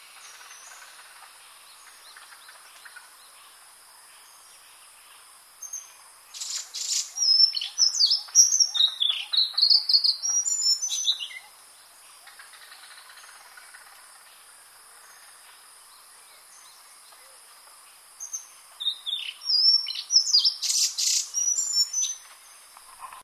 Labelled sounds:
Rufous-browed Flycatcher (Anthipes solitaris)
- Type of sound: song